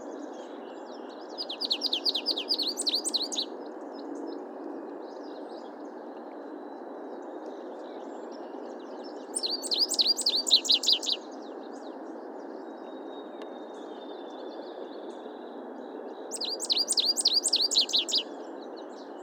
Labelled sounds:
American Goldfinch (Spinus tristis)
- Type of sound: song
- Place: Hyland Lake Park Reserve - Recreation Area (near Bloomington), Hennepin County, Minnesota, United States
- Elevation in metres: 260
- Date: 2023-07-17 07:00